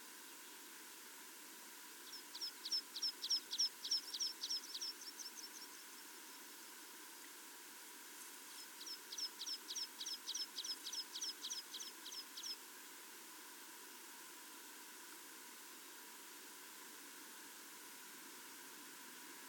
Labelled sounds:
Water Pipit (Anthus spinoletta)
- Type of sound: song